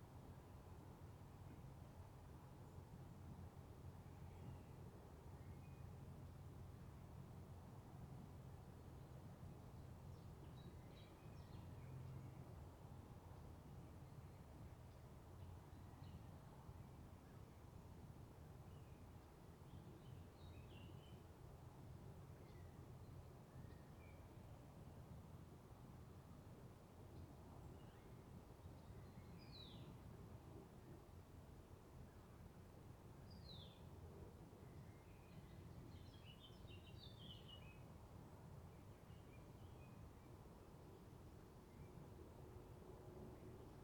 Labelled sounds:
Common Chiffchaff (Phylloscopus collybita)